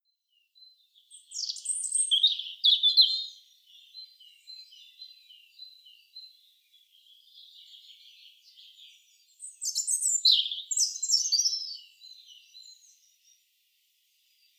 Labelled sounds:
European Robin (Erithacus rubecula)
- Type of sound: song
- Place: Essen, Düsseldorf, Nordrhein-Westfalen, Germany
- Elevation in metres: 120
- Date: 2017-05-20 10:48